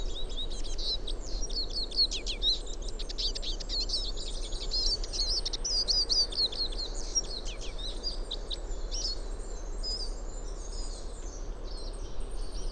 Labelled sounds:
Eurasian Siskin (Spinus spinus)
- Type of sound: imitation, song
- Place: Ireland (near Buttevant), Cork, County Cork, Ireland
- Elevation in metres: 90
- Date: 2021-06-21 18:00
- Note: Mimicry of crossbill